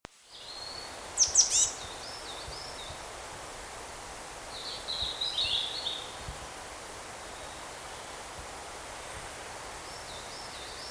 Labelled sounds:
Marsh Tit (Poecile palustris)
- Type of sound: call
- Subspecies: palustris
- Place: Effingham Forest, Surrey, United Kingdom
- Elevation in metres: 200